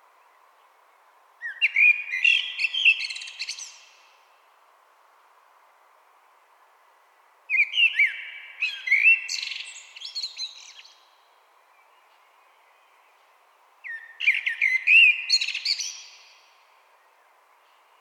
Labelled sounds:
Common Blackbird (Turdus merula)
- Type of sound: song